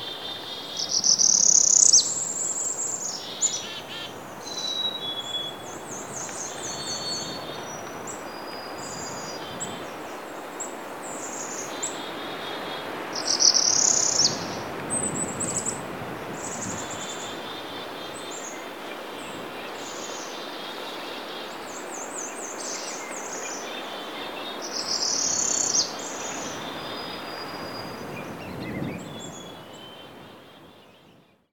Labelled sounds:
Northern Parula (Setophaga americana)
- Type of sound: song